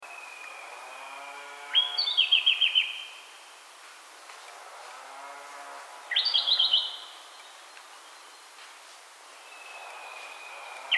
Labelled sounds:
Island Thrush (Turdus poliocephalus)
- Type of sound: song
- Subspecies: versteegi
- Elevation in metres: 2700
- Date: 2013-07-24 13:53
- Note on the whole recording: Although not actually seen singing, this was a fairly common species in this area